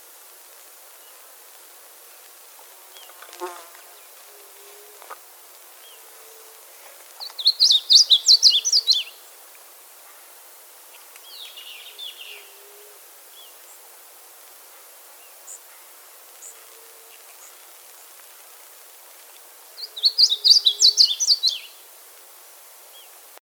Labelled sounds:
Varied Bunting (Passerina versicolor)